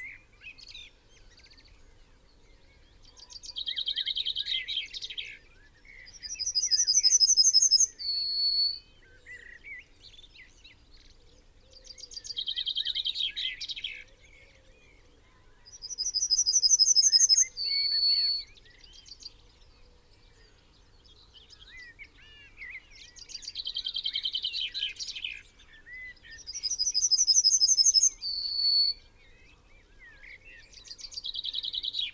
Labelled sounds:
Yellowhammer (Emberiza citrinella)